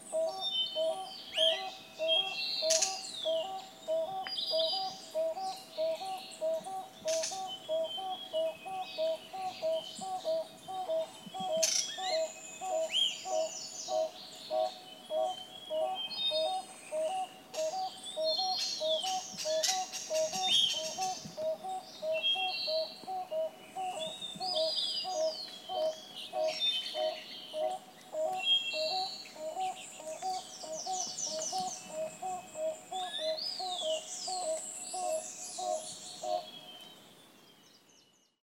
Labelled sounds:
Toucan Barbet (Semnornis ramphastinus)
- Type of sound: call